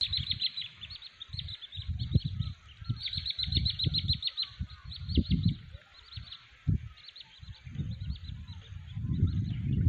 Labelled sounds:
Green Sandpiper (Tringa ochropus)
- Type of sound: flight call
- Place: Mandegee farm, oloitoktok, Kenya
- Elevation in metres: 1500
- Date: 2020-09-09 17:32
- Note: 4 birds flushed in a marshy area near reeds,then flew in a zizaging flight